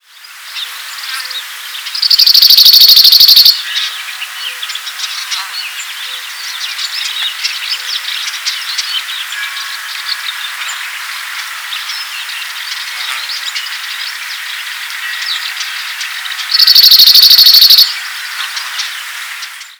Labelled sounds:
Cirl Bunting (Emberiza cirlus)
- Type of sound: song
- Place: Arta, Epirus, Decentralized Administration of Epirus and Western Macedonia, Greece
- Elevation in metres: 0
- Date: 2016-06-15 11:35